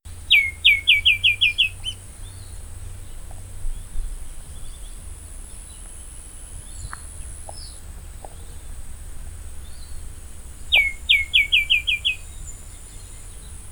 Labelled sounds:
White-winged Becard (Pachyramphus polychopterus)
- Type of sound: song
- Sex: male
- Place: San Francisco Nature Reserve, Torti, Panama
- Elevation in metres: 320
- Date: 2017-05-14 09:59
- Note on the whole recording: Singing while perched less than 1 m from his nest